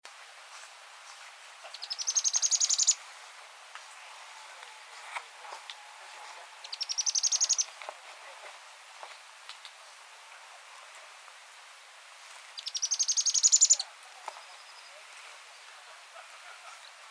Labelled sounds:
Black-throated Thistletail (Asthenes harterti)
- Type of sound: song
- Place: Chuspipata, La Paz, Bolivia
- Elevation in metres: 3000
- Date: 2008-09-19 09:30
- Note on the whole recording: Natural song from a pair in low brush upslope in humid temperate forest on steep slopes